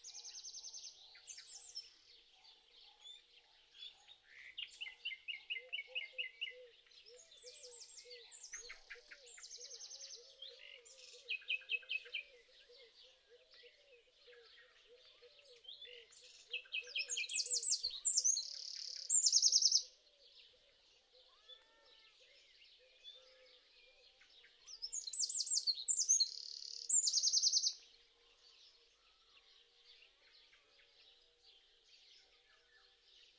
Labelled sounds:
Common Blackbird (Turdus merula)